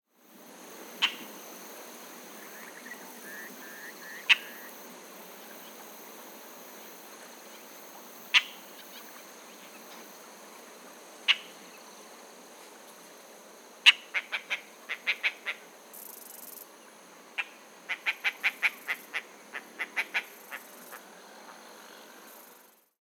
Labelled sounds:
Oriental Dollarbird (Eurystomus orientalis)
- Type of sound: call
- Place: Georgetown, Etheridge Shire, Queensland, Australia
- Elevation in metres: 260
- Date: 2022-02-01 08:30